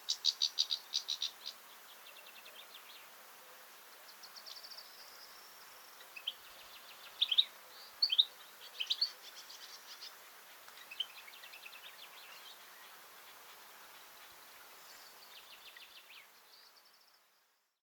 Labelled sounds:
European Goldfinch (Carduelis carduelis)
- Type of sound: call